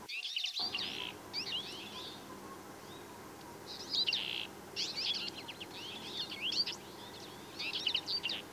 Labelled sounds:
Twite (Linaria flavirostris)
- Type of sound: Song
- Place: Straumsbukta SNI, Norway
- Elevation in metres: 20
- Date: 2012-05-06 18:00